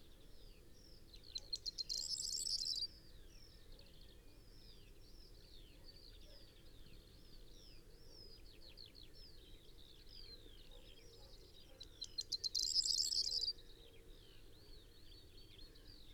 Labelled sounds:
Corn Bunting (Emberiza calandra)
- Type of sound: song